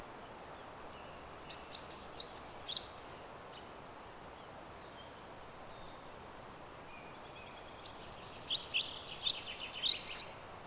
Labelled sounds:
European Pied Flycatcher (Ficedula hypoleuca)
- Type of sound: song
- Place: Dubrava, Brescki rajon, Brest Region, Belarus
- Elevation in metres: 160
- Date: 2022-05-05 10:58